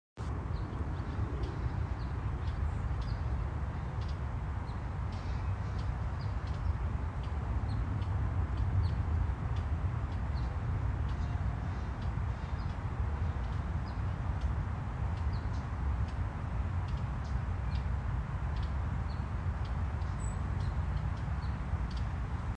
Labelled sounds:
Hooded Oriole (Icterus cucullatus)
- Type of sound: call
- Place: Los Angeles, Los Angeles County, California, United States
- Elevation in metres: 1200
- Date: 2022-07-23 09:00